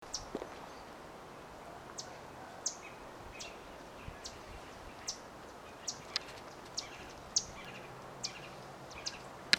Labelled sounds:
American Redstart (Setophaga ruticilla)
- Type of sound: call
- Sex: male
- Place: El Tizatillo, near Tegucigalpa, Honduras
- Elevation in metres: 1300
- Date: 2017-04-14 09:00